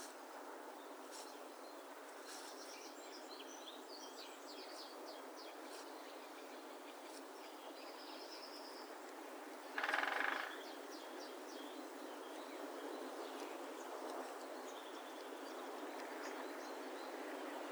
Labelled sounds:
Lesser Spotted Woodpecker (Dryobates minor)
- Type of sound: drumming